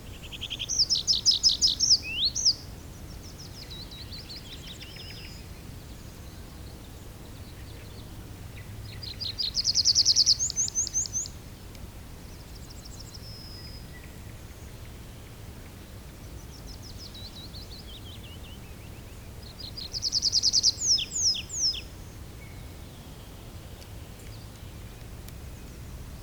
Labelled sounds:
Tree Pipit (Anthus trivialis)
- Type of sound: song